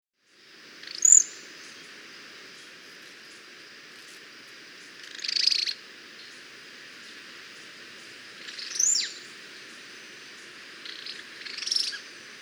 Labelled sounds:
White-ruffed Manakin (Corapipo altera)
- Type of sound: call
- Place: Las Heliconias Lodge, Alajuela, Costa Rica
- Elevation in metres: 800
- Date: 2010-03-25 14:00